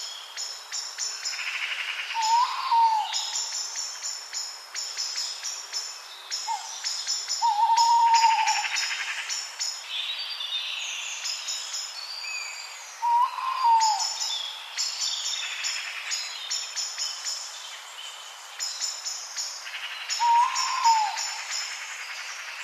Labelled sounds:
Tawny Owl (Strix aluco)